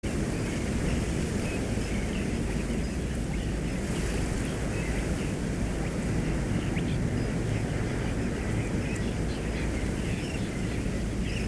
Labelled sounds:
Spotted Crake (Porzana porzana)
- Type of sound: song
- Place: Sibirtsevo, Chernigovskiy rayon, Primorskiy kray, Russian Federation
- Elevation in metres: 70
- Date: 2016-06-11 08:30